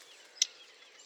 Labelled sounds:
Marsh Warbler (Acrocephalus palustris)
- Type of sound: "tek", call
- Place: Gif-sur-Yvette, Essonne, Île-de-France, France
- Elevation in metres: 60
- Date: 2020-05-21 09:00